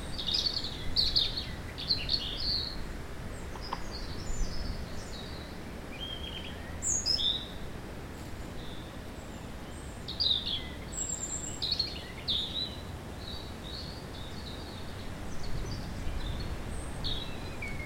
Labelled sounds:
European Robin (Erithacus rubecula)
- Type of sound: song